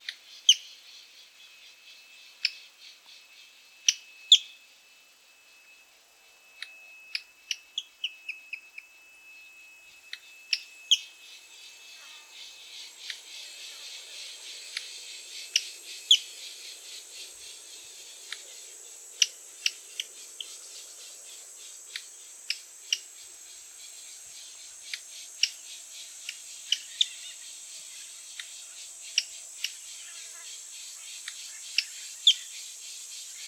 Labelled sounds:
Pearly-vented Tody-Tyrant (Hemitriccus margaritaceiventer)
- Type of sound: call
- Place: Birigui, São Paulo, Brazil
- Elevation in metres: 340
- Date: 2018-10-23 17:00